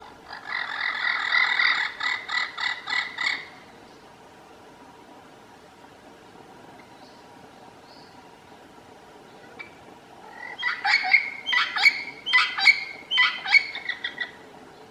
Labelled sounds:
Orange-winged Amazon (Amazona amazonica)
- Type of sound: call
- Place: Cristalino Jungle Lodge, MT, Brazil
- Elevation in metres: 260
- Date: 2017-10-13 08:00
- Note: Two call types represented